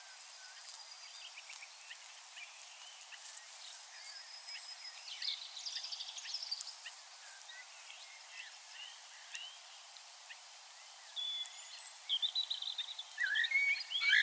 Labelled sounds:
Common Blackbird (Turdus merula)